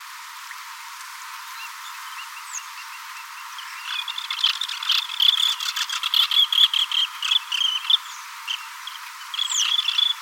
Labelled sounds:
Lesser Sand Plover (Charadrius mongolus)
- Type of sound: call
- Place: 空中撈魚, Taiwan
- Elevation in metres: 0
- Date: 2023-04-23 12:53